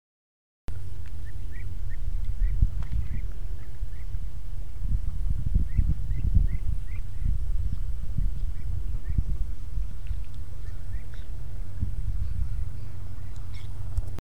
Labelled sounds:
European Bee-eater (Merops apiaster)
- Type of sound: call
- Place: El Baix Ebre (near Deltebre), Tarragona, Catalunya, Spain
- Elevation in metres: 0
- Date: 2014-08-01 11:30
- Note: Record of 5 adults passing by